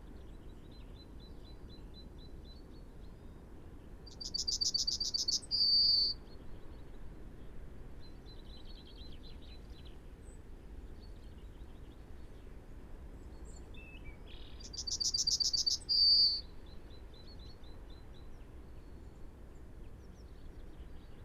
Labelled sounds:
Yellowhammer (Emberiza citrinella)
- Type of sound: song